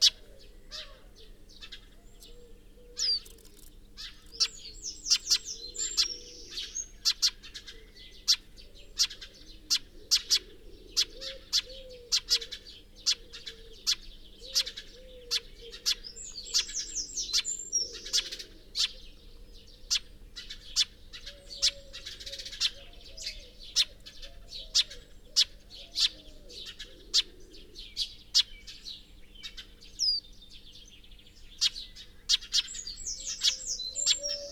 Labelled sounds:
Eurasian Tree Sparrow (Passer montanus)
- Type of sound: call